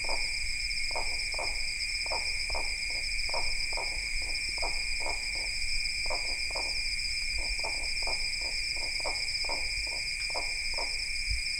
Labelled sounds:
Rote Boobook (Ninox rotiensis)
- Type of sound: song